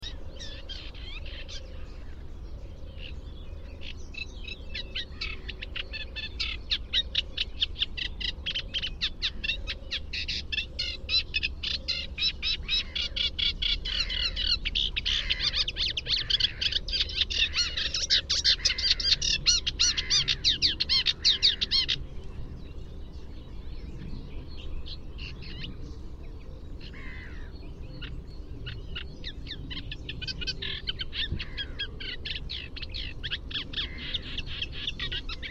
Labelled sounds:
Eurasian Reed Warbler (Acrocephalus scirpaceus)
- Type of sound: song
- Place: Versailleux, Ain, Auvergne-Rhône-Alpes, France
- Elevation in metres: 280
- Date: 2019-05-11 08:00
- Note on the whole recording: Un couple de rousserolles qui se séduit